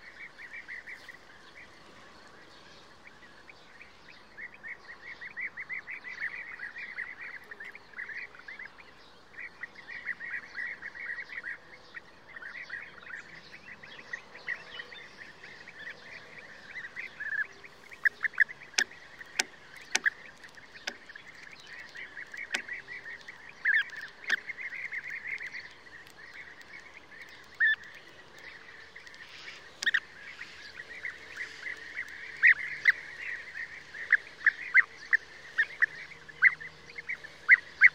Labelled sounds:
European Bee-eater (Merops apiaster)
- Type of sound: call